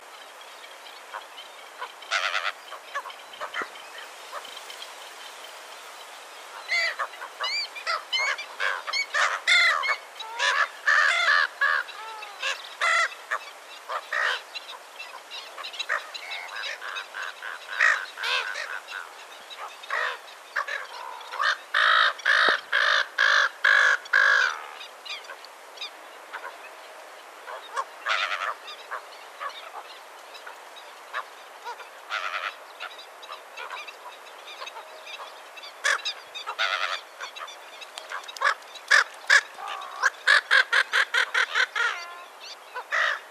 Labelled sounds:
Slender-billed Gull (Chroicocephalus genei)
- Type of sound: call
- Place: Cagliari, Provincia di Cagliari, Sardegna, Italy
- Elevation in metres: 0
- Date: 2017-05-08 08:30